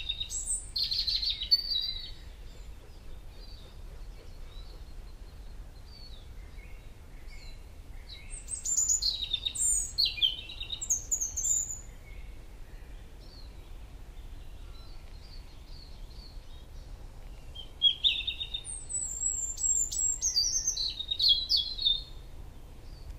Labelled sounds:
European Robin (Erithacus rubecula)
- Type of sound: song